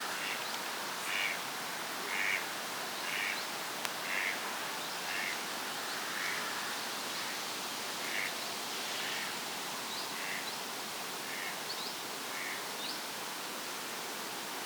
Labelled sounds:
Mallard (Anas platyrhynchos)
- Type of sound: flight call
- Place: Conceição de Tavira, Tavira, Faro, Portugal
- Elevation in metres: 70
- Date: 2019-02-17 09:03